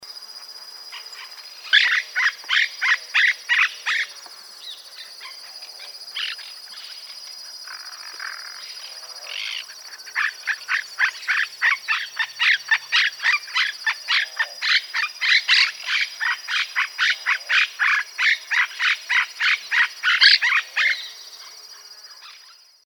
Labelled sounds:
Monk Parakeet (Myiopsitta monachus)
- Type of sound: call
- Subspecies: monachus
- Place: Barra do Quaraí, Brazil
- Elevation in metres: 50
- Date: 2004-08-27 16:47
- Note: Espinilho parkland. Calls by two birds near a communal nest on a telegraph pole